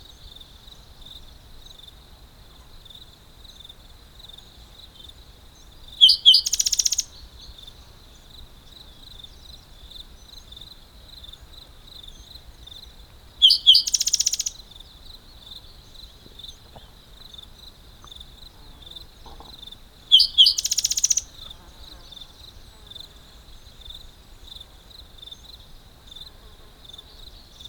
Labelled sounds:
Spotted Towhee (Pipilo maculatus)
- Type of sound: song